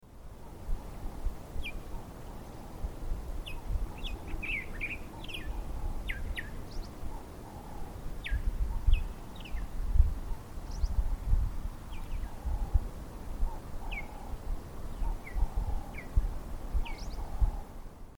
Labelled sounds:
Red-winged Starling (Onychognathus morio)
- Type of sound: song
- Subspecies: morio
- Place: Mbabane, Swaziland
- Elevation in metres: 1250
- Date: 2010-06-12 8:15
- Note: Simple song?